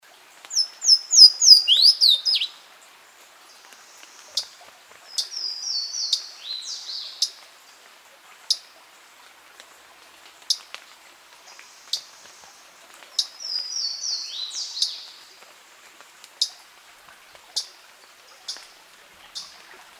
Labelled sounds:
Louisiana Waterthrush (Parkesia motacilla)
- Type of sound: call, song
- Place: Schoolhouse Gap Trail, Great Smoky Mountains National Park, Tennessee, United States
- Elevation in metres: 500
- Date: 2012-05-23
- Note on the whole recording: two birds with food coming to a nest